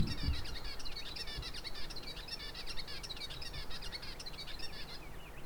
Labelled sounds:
Scarlet-bellied Mountain Tanager (Anisognathus igniventris)
- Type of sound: call, song
- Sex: male
- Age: adult
- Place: Reserva Guaquira, Vereda Pueblo Nuevo, Ubaque, Cundinamarca, Colombia
- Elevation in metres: 2800
- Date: 2020-01-06 07:30
- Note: Same individual as XC558135